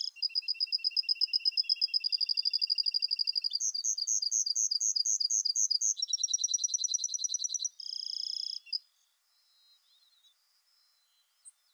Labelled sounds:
Brewer's Sparrow (Spizella breweri)
- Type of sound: song